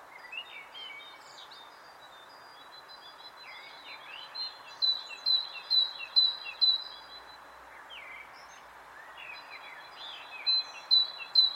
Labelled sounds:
Great Tit (Parus major)